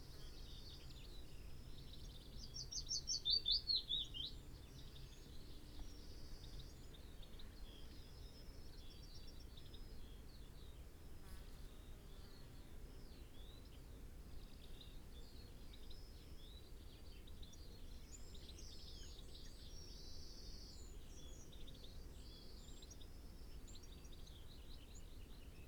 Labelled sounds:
Willow Warbler (Phylloscopus trochilus)
- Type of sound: song
- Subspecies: trochilus
- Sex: male
- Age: adult
- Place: Ryedale District, (near West Lutton)North Yorkshire, England, United Kingdom
- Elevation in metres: 100
- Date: 2021-07-17 07:35